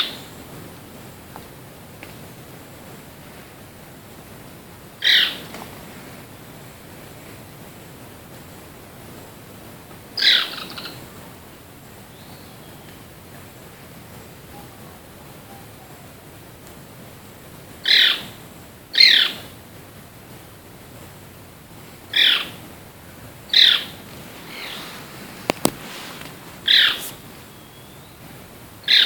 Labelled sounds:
Golden-collared Manakin (Manacus vitellinus)
- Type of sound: call